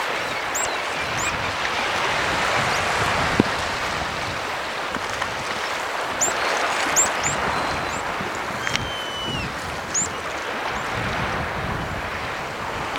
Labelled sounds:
European Rock Pipit (Anthus petrosus)
- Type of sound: flight call
- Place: Youghal, Cork, County Cork, Ireland
- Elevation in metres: 0
- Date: 2017-11-11 12:30